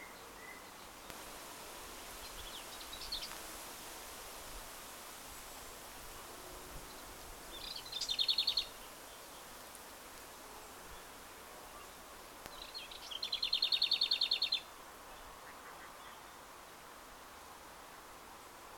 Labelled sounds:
Lesser Whitethroat (Curruca curruca)
- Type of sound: song